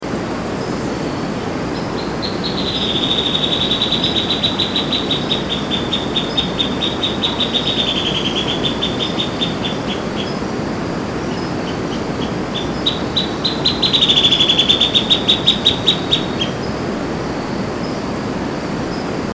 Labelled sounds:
Lesser Woodcreeper (Xiphorhynchus fuscus)
- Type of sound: song
- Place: Guarau, Peruibe, Sao Paulo, Brazil
- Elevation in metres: 3
- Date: 2007-09-22 6:30